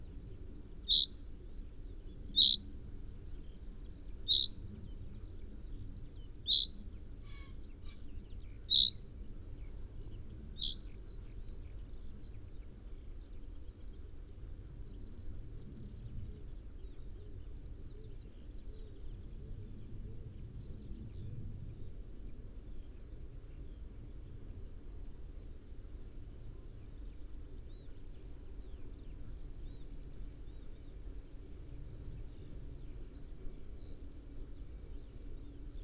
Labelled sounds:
Common Chaffinch (Fringilla coelebs)
- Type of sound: call
- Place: Ryedale (near West Lutton), North Yorkshire, England, United Kingdom
- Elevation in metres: 100
- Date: 2014-03-10 06:34